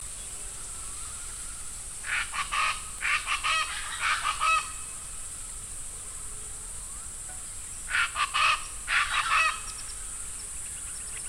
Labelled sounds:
Plain Chachalaca (Ortalis vetula)
- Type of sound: song
- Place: Canyon del Sumidero, Chiapas, Mexico
- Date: 2003-04-15 11:00
- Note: ID certainty 90%. (Archiv. tape 167 side B track 28 seq. A)